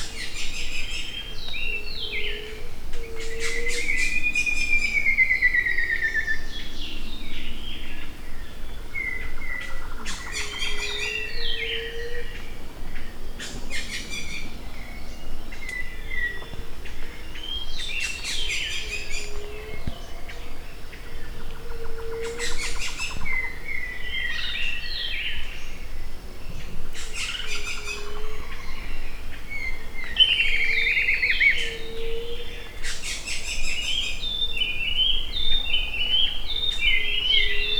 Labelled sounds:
Ivory-billed Woodcreeper (Xiphorhynchus flavigaster)
- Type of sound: song
- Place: Pooks Hill Lodge (near Springfield), Cayo District, Belize
- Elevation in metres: 90
- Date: 2023-04-21 06:04